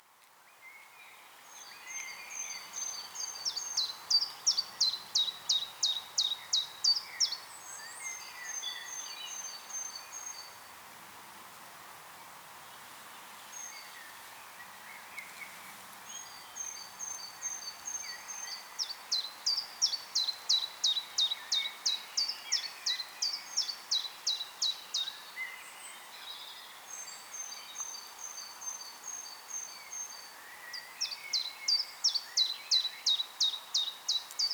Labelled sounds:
Common Chiffchaff (Phylloscopus collybita)
- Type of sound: song
- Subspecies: collybita
- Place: Crassy, Divonne, Ain, France
- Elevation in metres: 460
- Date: 2014-04-07 17:00